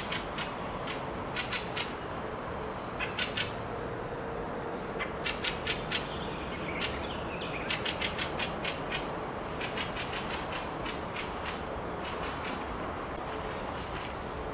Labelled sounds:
Fieldfare (Turdus pilaris)
- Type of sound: alarm call